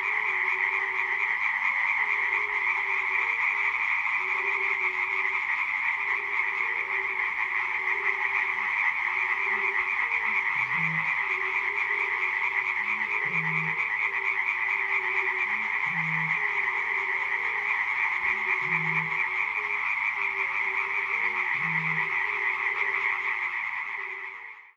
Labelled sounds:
Eurasian Bittern (Botaurus stellaris)
- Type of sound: song